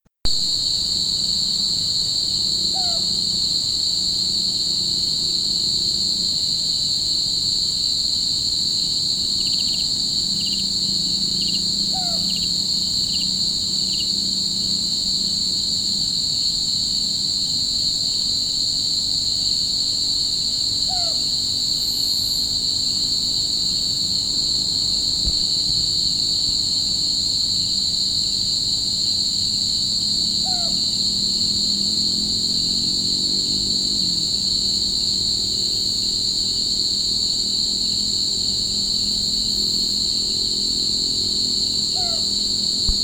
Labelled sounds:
Collared Scops Owl (Otus lettia)
- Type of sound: call
- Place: Dekkhina Thiri Township, Yamethin, Naypyidaw Union Territory, Myanmar
- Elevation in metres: 130
- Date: 2018-10-15 19:00
- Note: Is this a Spotted Wood-Owl? Bird not seen. Hotel Zone Nay Pyi Daw. This bird was heard calling soon after dark every night when not raining, in the first two weeks of October, 2018. I did not hear it call after 9 PM. The recording was made under a floodlit big garden tree, Delonix Rogia, using a mobile phone, about 20 meters from the bird. It stopped calling when I got closer but did not fly away. The recording was amplified